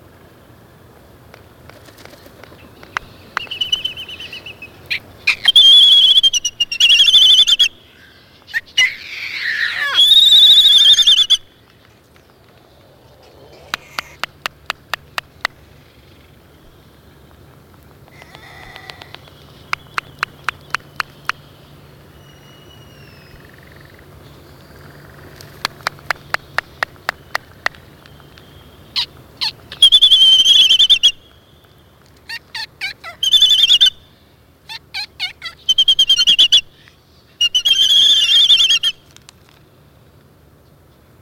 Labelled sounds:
Laysan Albatross (Phoebastria immutabilis)